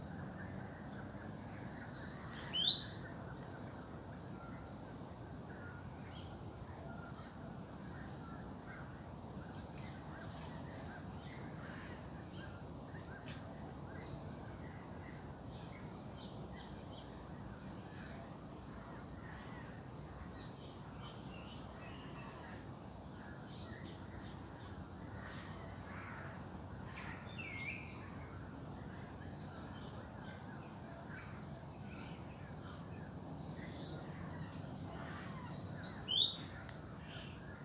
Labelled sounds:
Arafura Fantail (Rhipidura dryas)
- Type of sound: song
- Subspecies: dryas
- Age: adult
- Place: Moth Block (Casuarina Coastal Reserve Land Care Group) (near Tiwi), Darwin Municipality, Northern Territory, Australia
- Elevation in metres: 10
- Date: 2022-05-23 07:48